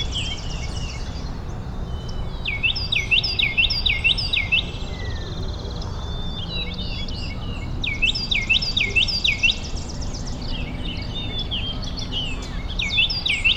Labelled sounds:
Carolina Wren (Thryothorus ludovicianus)
- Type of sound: song